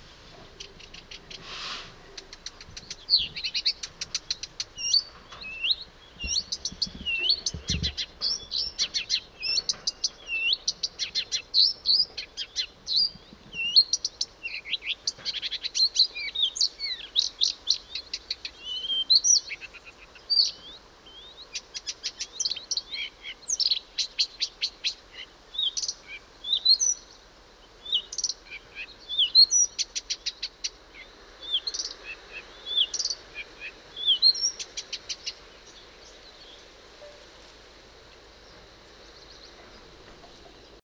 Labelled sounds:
Blyth's Reed Warbler (Acrocephalus dumetorum)
- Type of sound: song